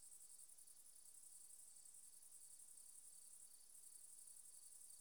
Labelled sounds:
Great Green Bush-cricket (Tettigonia viridissima)
- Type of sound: calling song
- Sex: male
- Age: adult
- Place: Andalusia, Granada, surroundings Trevelez, Spain
- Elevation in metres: 1400
- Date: 2022-07-02 23:43